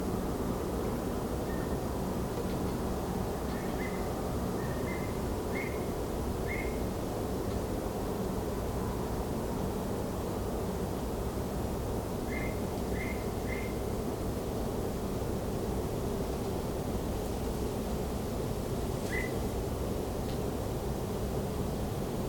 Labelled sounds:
Pied Avocet (Recurvirostra avosetta)
- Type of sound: nocturnal flight call
- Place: Great Britain (near Shirley), West Midlands, England, United Kingdom
- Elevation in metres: 130
- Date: 2020-05-15 00:00
- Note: No modifications were made to this recording which was made of a bird flying over a suburban housing estate during a night recording session